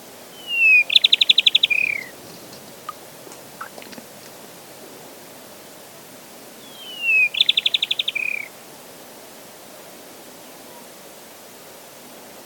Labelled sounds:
African Rock Pipit (Anthus crenatus)
- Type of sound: song